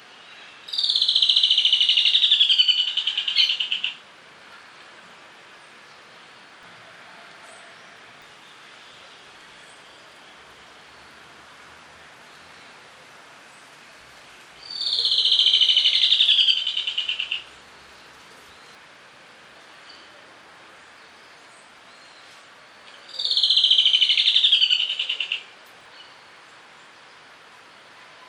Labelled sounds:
Amazon Kingfisher (Chloroceryle amazona)
- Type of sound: song
- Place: Caldas Novas-Goiás: Pousada Jardim das Primaveras, Brazil
- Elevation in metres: 700
- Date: 2022-08-26 8:47